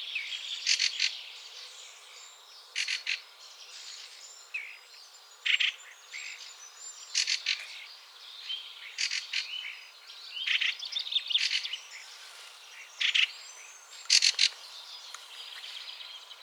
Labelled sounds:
Fieldfare (Turdus pilaris)